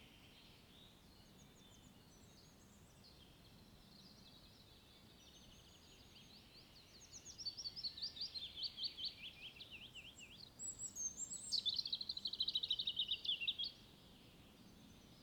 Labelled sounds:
European Robin (Erithacus rubecula)
- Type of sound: song